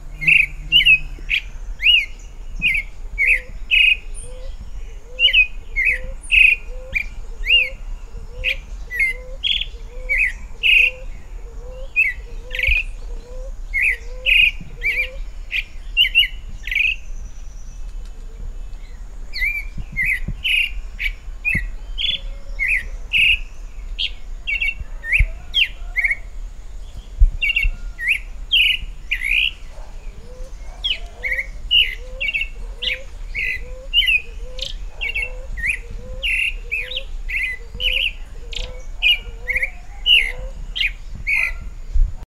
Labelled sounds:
Creamy-bellied Thrush (Turdus amaurochalinus)
- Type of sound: song